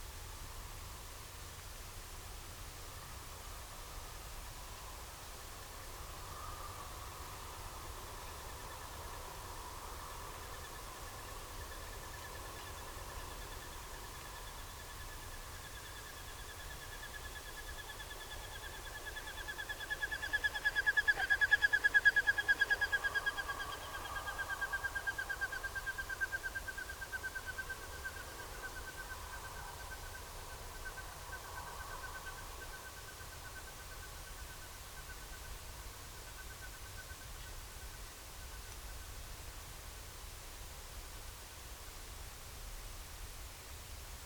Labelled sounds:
Common Goldeneye (Bucephala clangula)
- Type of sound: nocturnal flight call
- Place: Tjele, Viborg Municipality, Central Denmark Region, Denmark
- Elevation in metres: 10
- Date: 2022-10-14 03:30